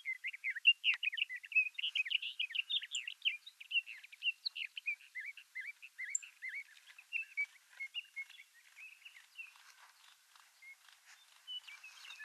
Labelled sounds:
Sage Thrasher (Oreoscoptes montanus)
- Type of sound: song